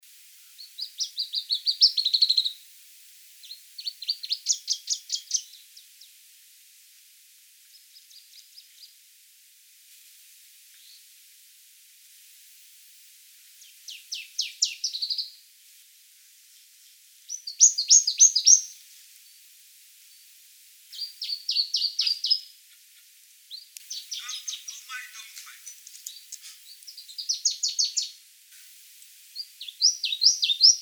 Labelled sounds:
Brown Woodland Warbler (Phylloscopus umbrovirens)
- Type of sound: song
- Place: Tanomah, Aseer Province, Saudi Arabia
- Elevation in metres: 2300
- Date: 2014-01-24 09:30